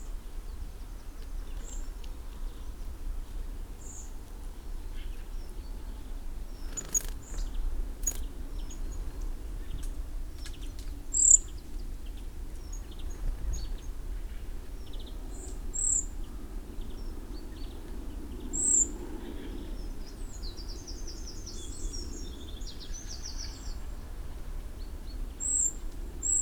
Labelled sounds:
Eurasian Treecreeper (Certhia familiaris)
- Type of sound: call